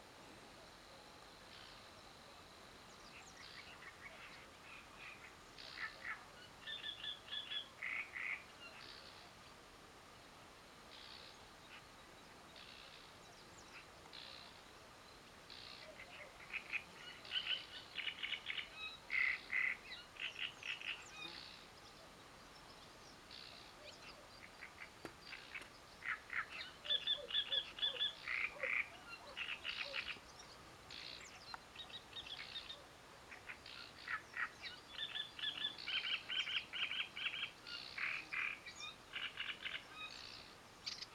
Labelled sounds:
Great Reed Warbler (Acrocephalus arundinaceus)
- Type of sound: song